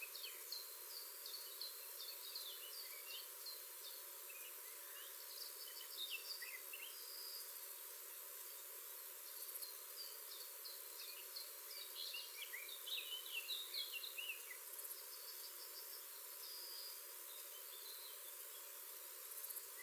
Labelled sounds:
Eurasian Blackcap (Sylvia atricapilla)
- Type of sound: song